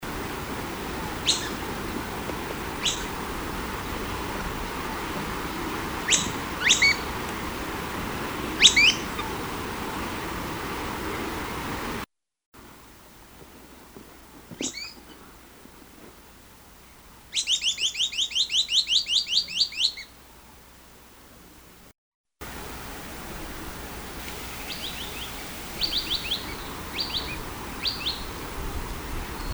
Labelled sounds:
Olivaceous Woodcreeper (Sittasomus griseicapillus)
- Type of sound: call, song
- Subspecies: reiseri
- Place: Palmeiras, Chapada Diamantina, Bahia., Brazil
- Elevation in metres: 750
- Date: 1999-05-04 10:15
- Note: dry gallery forest in caatinga